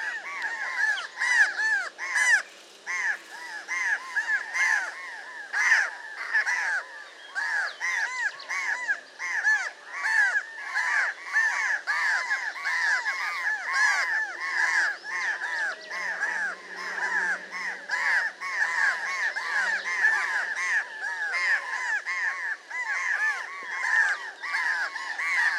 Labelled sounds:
Sinaloa Crow (Corvus sinaloae)
- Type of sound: call